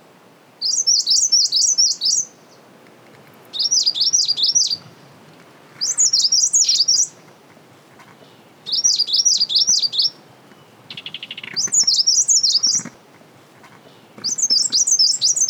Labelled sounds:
Blyth's Leaf Warbler (Phylloscopus reguloides)
- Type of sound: song